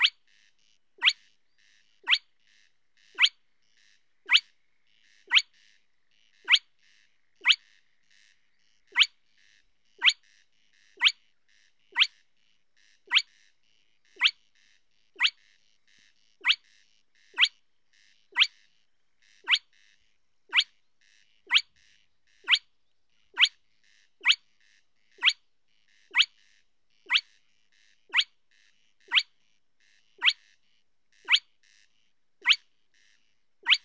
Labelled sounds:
Spotted Crake (Porzana porzana)
- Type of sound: song